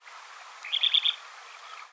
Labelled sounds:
Kentish Plover (Charadrius alexandrinus)
- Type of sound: song
- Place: Arrondissement de Narbonne (near Gruissan), Aude, Occitanie, France
- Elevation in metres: 0
- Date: 2021-08-01 22:00
- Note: another example: XC666732